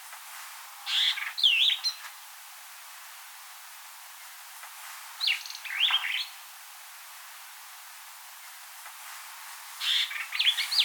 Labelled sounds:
Superb Starling (Lamprotornis superbus)
- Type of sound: song